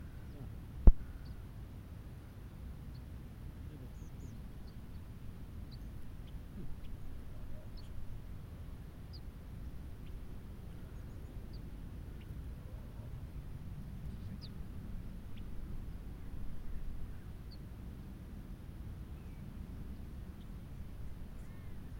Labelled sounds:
Ortolan Bunting (Emberiza hortulana)
- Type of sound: flight call
- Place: Wellerlooi, Bergen, Limburg, Netherlands
- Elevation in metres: 30
- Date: 2021-09-05 08:45